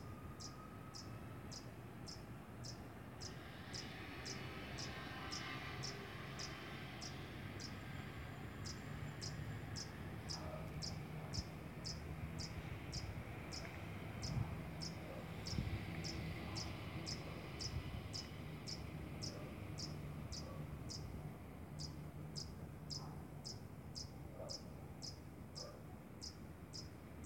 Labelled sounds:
Sparkling Violetear (Colibri coruscans)
- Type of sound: song